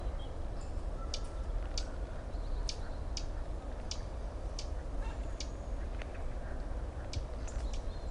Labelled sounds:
Dusky Warbler (Phylloscopus fuscatus)
- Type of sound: call
- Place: Plouhinec, Morbihan, Bretagne, France
- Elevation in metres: 0
- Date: 2020-11-22 15:00